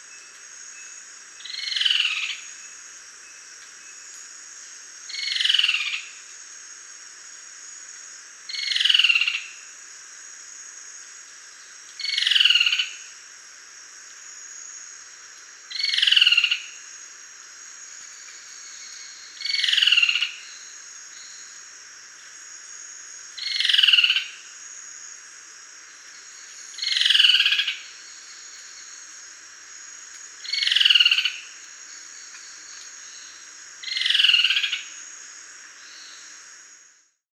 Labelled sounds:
Buff-throated Foliage-gleaner (Automolus ochrolaemus)
- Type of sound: song